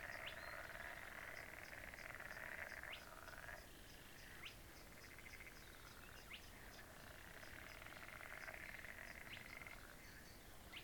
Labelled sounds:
Baillon's Crake (Zapornia pusilla)
- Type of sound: song